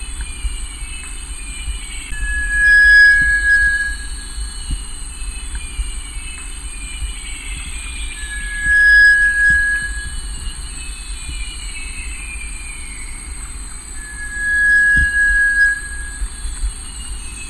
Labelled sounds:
Rail-babbler (Eupetes macrocerus)
- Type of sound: song
- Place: Panti Bird Sanctuary, Johor, Malaysia
- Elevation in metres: 30
- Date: 2015-04-22 08:30